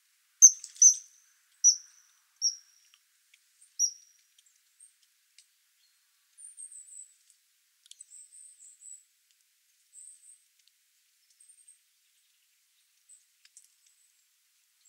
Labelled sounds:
Common Kingfisher (Alcedo atthis)
- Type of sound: call